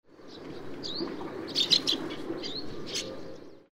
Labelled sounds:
Yemen Serin (Crithagra menachensis)
- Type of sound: call
- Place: Tawi Atayr, Dhofar Governorate, Oman
- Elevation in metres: 650
- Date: 2014-01-04 11:25
- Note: Calls of birds that were busy feeding together with House Sparrows in the shed by the parking lot. Most of the Yemen Serins frequently flew up to the concrete walls of the shed and clung to the vertical surfaces.Recording filtered to remove noise from nearby construction site. Recording Equipment: Telinga Pro 7 Stereo Dat Mic, Sounddevices 702